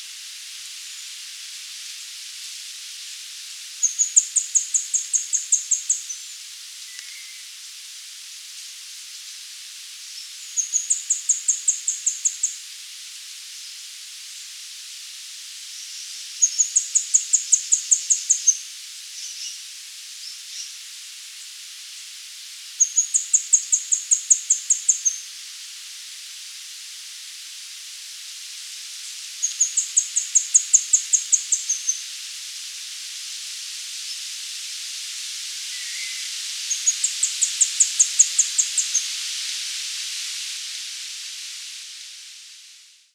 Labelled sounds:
Orange-bellied Flowerpecker (Dicaeum trigonostigma)
- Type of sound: song